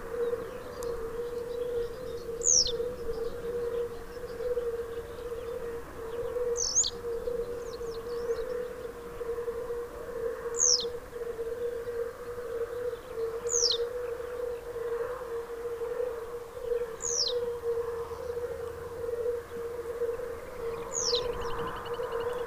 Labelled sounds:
Western Yellow Wagtail (Motacilla flava)
- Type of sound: song